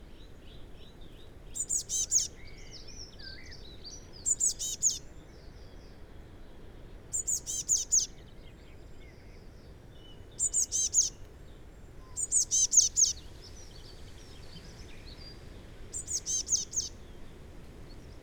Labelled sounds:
Eurasian Blue Tit (Cyanistes caeruleus)
- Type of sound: song
- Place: Ryedale District (near Helperthorpe), North Yorkshire, England, United Kingdom
- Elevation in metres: 80
- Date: 2015-05-03 05:13